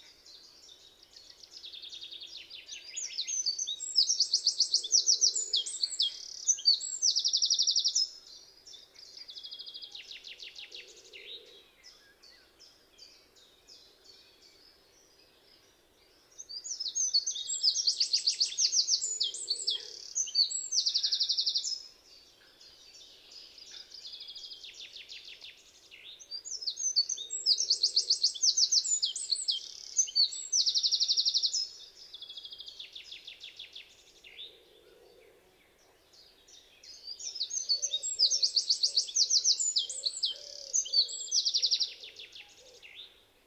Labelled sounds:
Eurasian Wren (Troglodytes troglodytes)
- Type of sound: song